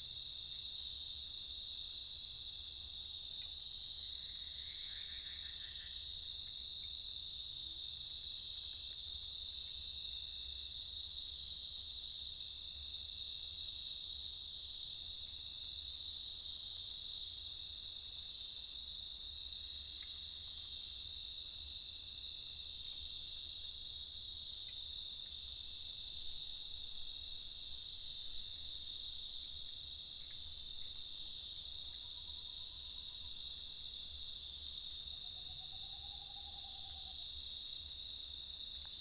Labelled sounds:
'Santa Marta' Screech-Owl (Megascops sp)
- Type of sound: song